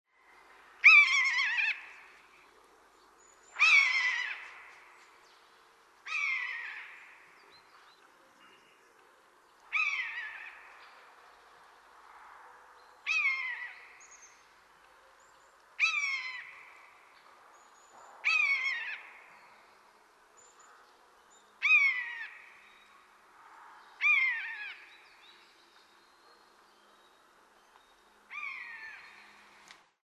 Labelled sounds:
Common Buzzard (Buteo buteo)
- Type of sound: flight call
- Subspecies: buteo
- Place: Leoncin, Poland
- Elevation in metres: 70
- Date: 2020-03-05 10:00